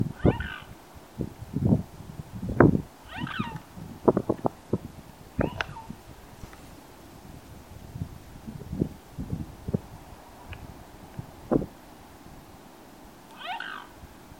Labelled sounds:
Mute Swan (Cygnus olor)
- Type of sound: call
- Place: Trustom NWR, South Kingstown, Washington County, Rhode Island, United States
- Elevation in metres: 5
- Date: 2015-12-26 12:30
- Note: Recorded with Canon EOS Rebel T3i built-in mic. Amplified and noise-removed using Audacity. Habitat: Mostly freshwater barrier bond. Shallow in almost all areas